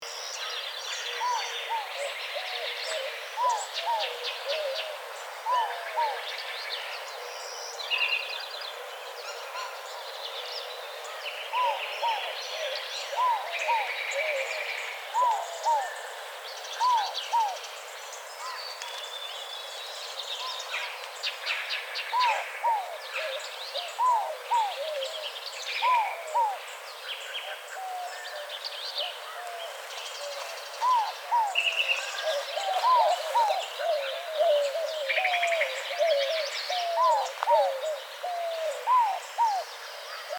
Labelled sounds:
Inca Dove (Columbina inca)
- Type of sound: song
- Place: Patagonia, Santa Cruz Co., Arizona, United States
- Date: 2009-06-02 10:00